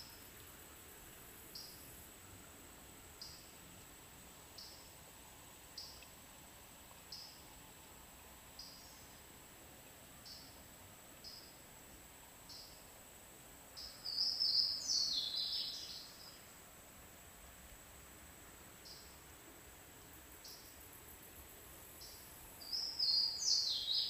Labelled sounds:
Louisiana Waterthrush (Parkesia motacilla)